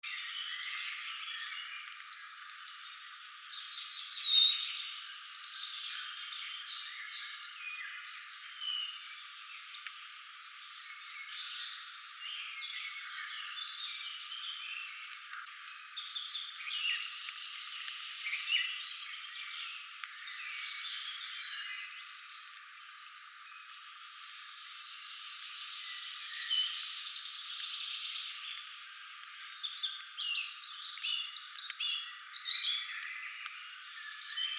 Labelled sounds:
Collared Flycatcher (Ficedula albicollis)
- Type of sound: song
- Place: Cheboksary, gorod Cheboksary, Республика Чувашская - Чувашия, Russian Federation
- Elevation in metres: 190
- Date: 2016-05-21 08:00